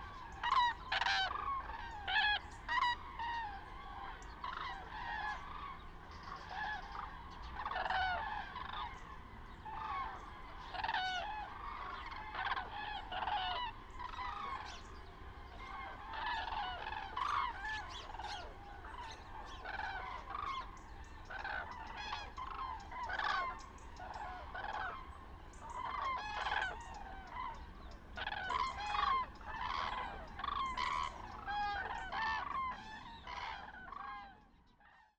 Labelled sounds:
Common Crane (Grus grus)